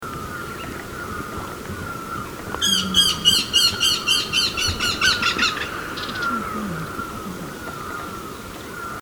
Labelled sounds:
Bay Woodpecker (Blythipicus pyrrhotis)
- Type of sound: song
- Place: Lama Camp, near Eaglenest WLS, Arunachal Pradesh, India
- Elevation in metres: 2400
- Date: 2019-04-22 15:30